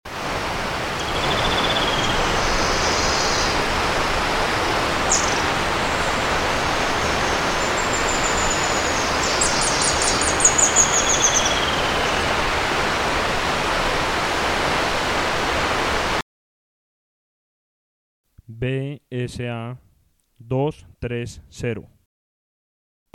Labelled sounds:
Yellow-breasted Antwren (Herpsilochmus axillaris)